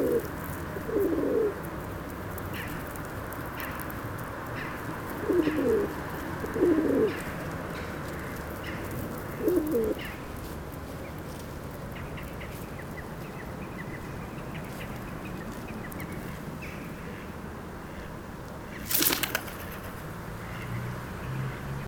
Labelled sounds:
Rock Dove (Columba livia)